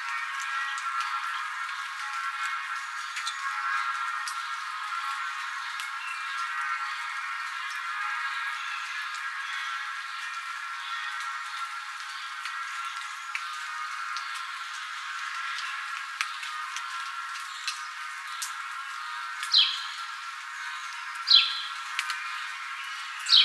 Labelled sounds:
House Sparrow (Passer domesticus)
- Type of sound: song